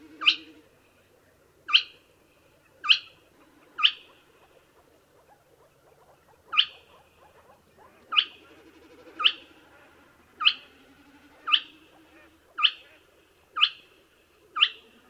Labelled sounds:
Spotted Crake (Porzana porzana)
- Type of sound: song